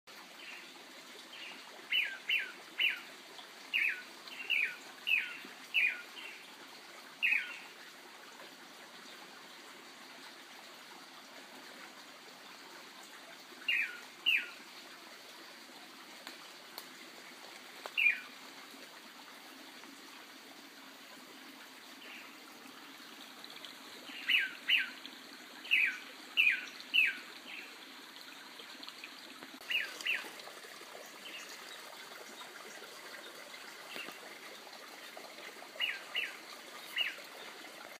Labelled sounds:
Yungas Manakin (Chiroxiphia boliviana)
- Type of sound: song
- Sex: male
- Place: Refugio Los Volcanes, Santa Cruz, Bolivia
- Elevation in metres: 1100
- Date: 2015-11-18 15:00
- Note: lekking males